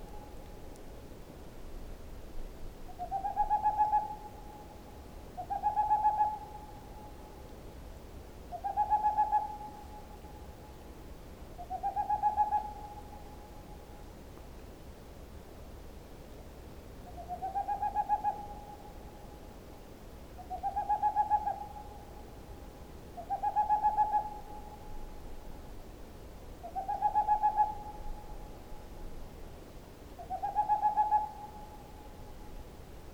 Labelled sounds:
Boreal Owl (Aegolius funereus)
- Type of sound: song